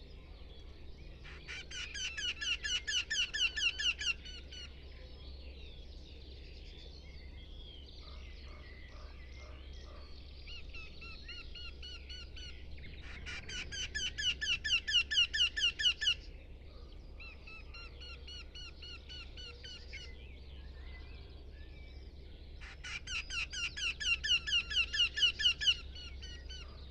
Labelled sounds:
Eurasian Wryneck (Jynx torquilla)
- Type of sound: song